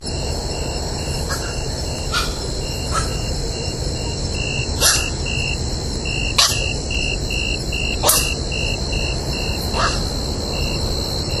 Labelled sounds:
Black-crowned Night Heron (Nycticorax nycticorax)
- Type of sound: song
- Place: Arroyo de los Chanchos, Uruguay
- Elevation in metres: 20
- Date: 2012-04-11 19:00